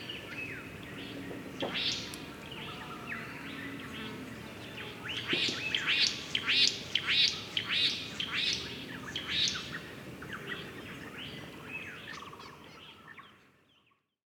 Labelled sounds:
Satin Flycatcher (Myiagra cyanoleuca)
- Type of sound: song